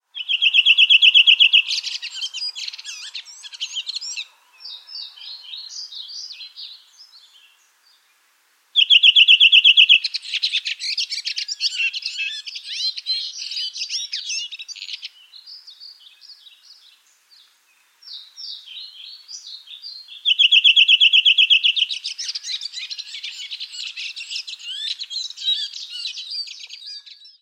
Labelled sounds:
Redwing (Turdus iliacus)
- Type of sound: song
- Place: Dønna, Nordland, Norway
- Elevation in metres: 240
- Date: 2018-05-30 07:00